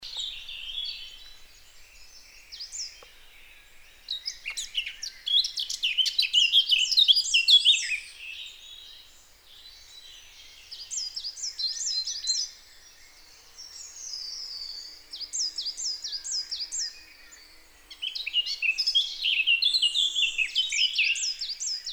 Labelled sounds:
Eurasian Blackcap (Sylvia atricapilla)
- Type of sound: song
- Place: Northaw, Herts, United Kingdom
- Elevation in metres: 120
- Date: 2016-05-02 06:48